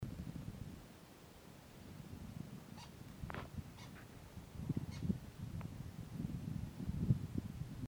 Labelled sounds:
Giant Cowbird (Molothrus oryzivorus)
- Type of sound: call
- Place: Alto Barrantes, San Ramón, Provincia de Alajuela, Costa Rica
- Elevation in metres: 1200
- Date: 2020-12-15 10:00